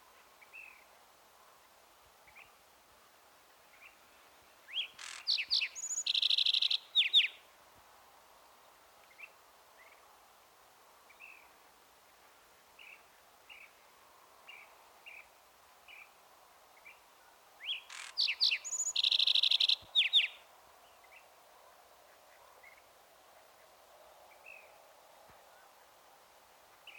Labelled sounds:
Lark Sparrow (Chondestes grammacus)
- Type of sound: song